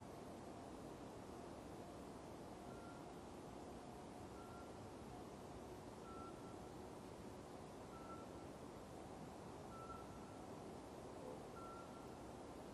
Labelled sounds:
Eurasian Pygmy Owl (Glaucidium passerinum)
- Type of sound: song
- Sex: male
- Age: adult
- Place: Líšina, Plzeň-South District, Plzeň Region, Czech Republic
- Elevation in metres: 400
- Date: 2024-03-15 05:30